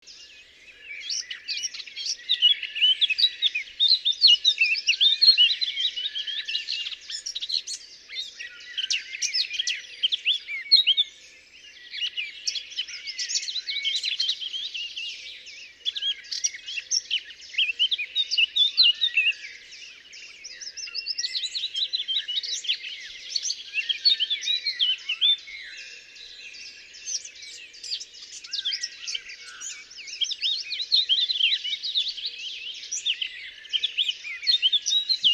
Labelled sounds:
Eurasian Blackcap (Sylvia atricapilla)
- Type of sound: song
- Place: Faucogney-et-la-Mer, Haute-Saône, Franche-Comté, France
- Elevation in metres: 500
- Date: 2013-05-16 05:30